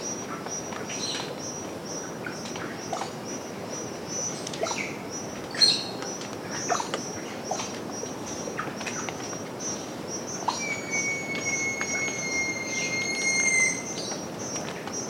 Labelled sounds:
Red-bellied Grackle (Hypopyrrhus pyrohypogaster)